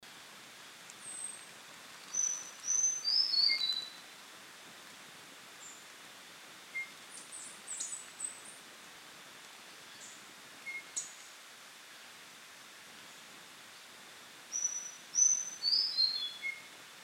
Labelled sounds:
Sulawesi Fantail (Rhipidura teysmanni)
- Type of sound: call, song
- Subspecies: toradja
- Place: Wolo, Kolaka Regency, South East Sulawesi, Indonesia
- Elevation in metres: 1890
- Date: 2018-09-19 06:59